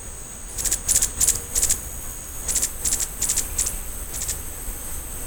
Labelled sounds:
Sapphire-throated Hummingbird (Chrysuronia coeruleogularis)
- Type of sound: song
- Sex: male
- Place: Sansón Abajo, Darién, Panama
- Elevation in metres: 40
- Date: 2018-01-30 17:21
- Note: Possibly the same bird as in XC402075, but a very different song